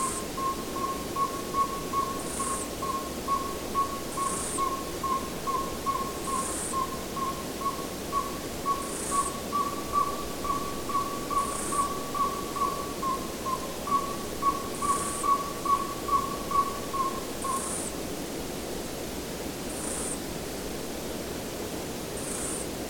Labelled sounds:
Northern Saw-whet Owl (Aegolius acadicus)